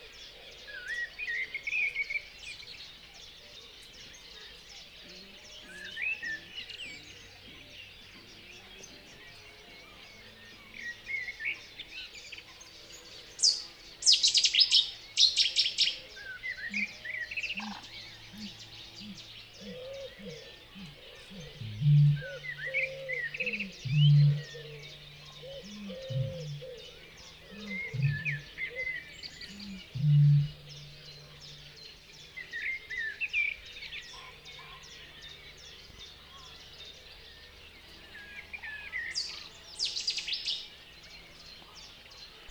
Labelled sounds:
Cetti's Warbler (Cettia cetti)
- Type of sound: song